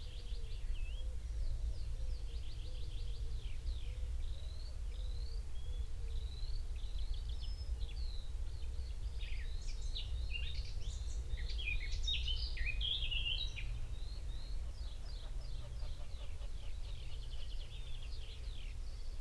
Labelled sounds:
Eurasian Blackcap (Sylvia atricapilla)
- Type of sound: song